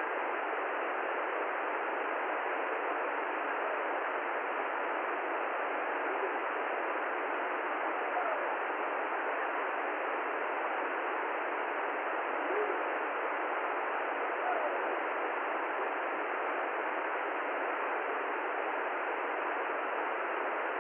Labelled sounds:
African Wood Owl (Strix woodfordii)
- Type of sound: call